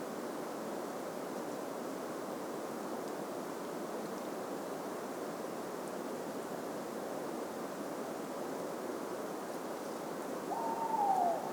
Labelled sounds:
Tawny Owl (Strix aluco)
- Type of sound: song